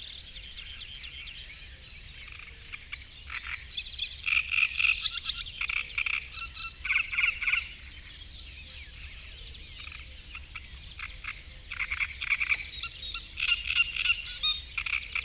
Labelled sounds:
Marsh Frog (Pelophylax ridibundus)
- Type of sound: advertisement call